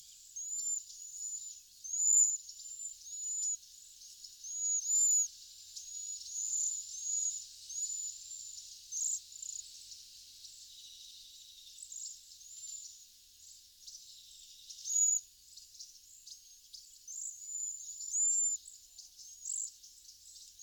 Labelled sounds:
Cedar Waxwing (Bombycilla cedrorum)
- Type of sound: call
- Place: Miguel Hidalgo (near Ciudad de México), Ciudad de México, Mexico
- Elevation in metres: 2300
- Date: 2021-01-29 09:30